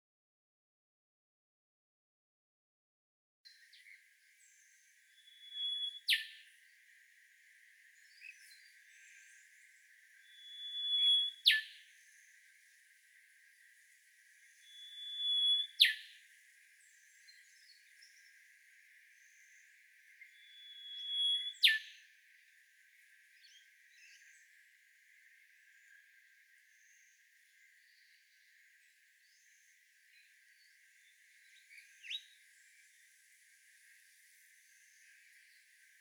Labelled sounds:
Rufous Whistler (Pachycephala rufiventris)
- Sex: male
- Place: Herdsman Lake, City of Stirling, Western Australia, Australia
- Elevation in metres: 10
- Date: 2020-12-04 09:00
- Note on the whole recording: Recording not modified, apart from some removal of background noise. Male bird sitting in tree, perhaps 2-3m off the ground. Then flew at end of recording. Weather relatively clear, cloud cover <50%